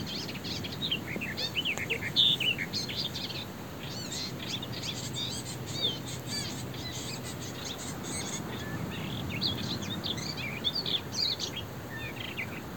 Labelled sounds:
Garden Warbler (Sylvia borin)
- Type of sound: song